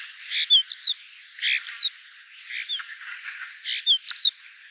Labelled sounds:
European Stonechat (Saxicola rubicola)
- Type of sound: song
- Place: Aumelas, Hérault, Occitanie, France
- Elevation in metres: 200
- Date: 2017-04-23 15:00